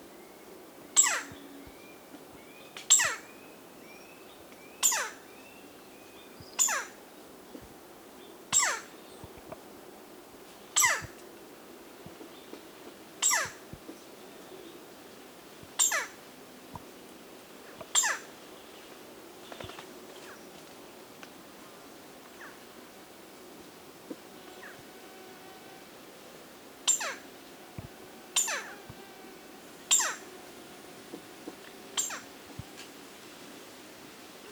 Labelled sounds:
Robust Woodpecker (Campephilus robustus)
- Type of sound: call